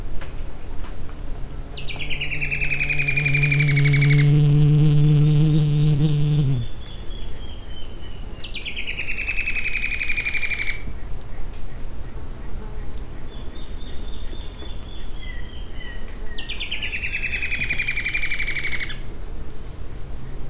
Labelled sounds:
White-flanked Antwren (Myrmotherula axillaris)
- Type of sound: song
- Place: Piedritas, Pando, BO, Bolivia
- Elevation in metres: 150
- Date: 2005-11-01 07:52
- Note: track T308. Habitat: Stunted forest. Weather: Hot, humid. Perch height: 2m. Distance to observer: 15m. Id-ed by: Voice. Sex of main vocalizer: M. Number vocalizing: 1